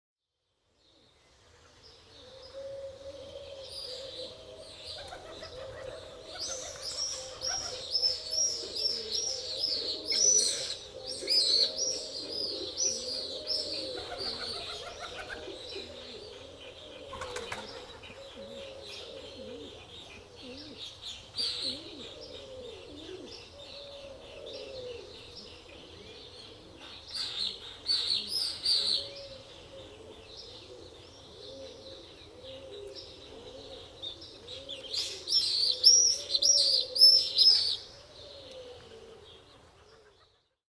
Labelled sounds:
Pallid Swift (Apus pallidus)
- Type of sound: ? adult, call, duet
- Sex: female, male
- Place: Spain
- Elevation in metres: 130
- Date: 2021-05-10